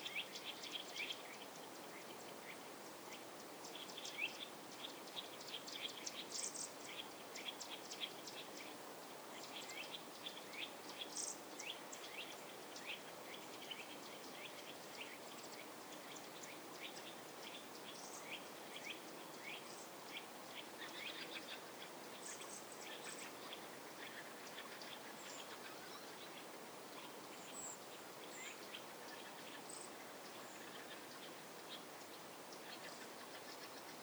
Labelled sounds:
Eurasian Nuthatch (Sitta europaea)
- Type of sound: call